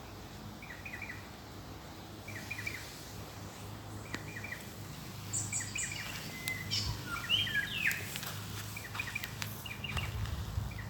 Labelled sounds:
Grey Shrikethrush (Colluricincla harmonica)
- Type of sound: song